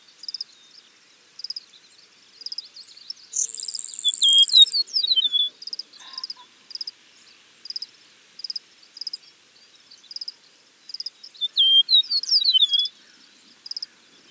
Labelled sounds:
Eastern Meadowlark (Sturnella magna)
- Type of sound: song